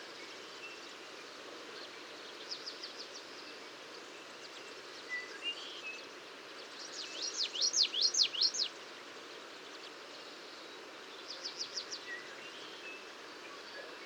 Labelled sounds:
Common Yellowthroat (Geothlypis trichas)
- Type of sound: song